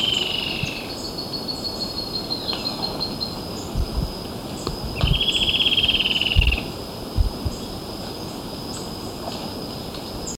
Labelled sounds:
Yellow-breasted Antwren (Herpsilochmus axillaris)